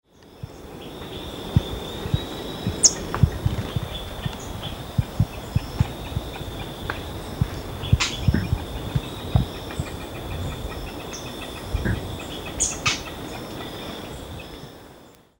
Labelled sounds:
Variegated Bristle Tyrant (Pogonotriccus poecilotis)
- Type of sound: call
- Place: Carchi: Chilma, Ecuador
- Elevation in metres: 2100
- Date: 2002-03-05 18:00